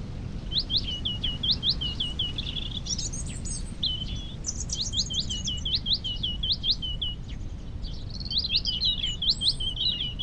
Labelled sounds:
Great Tit (Parus major)
- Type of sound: call